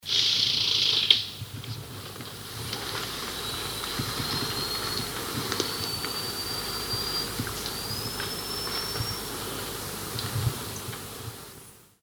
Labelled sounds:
Sickle-winged Guan (Chamaepetes goudotii)
- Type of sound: call
- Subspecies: fagani
- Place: Pichincha: Tandayapa ridge 3 km SSW Tandayapa, Ecuador
- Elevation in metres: 2100
- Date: 1996-10-14 07:45